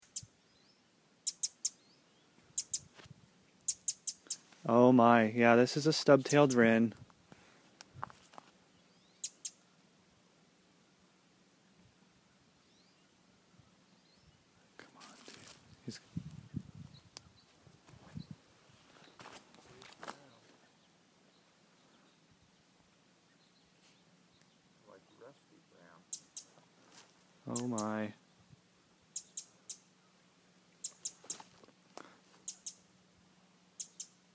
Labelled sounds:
Pacific Wren (Troglodytes pacificus)
- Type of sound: call
- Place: Beaver (near Scott City), Scott County, Kansas, United States
- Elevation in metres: 850
- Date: 2014-12-20 10:30
- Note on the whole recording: Possibly a Winter Wren. Or Possibly a Pacific. Uncertain!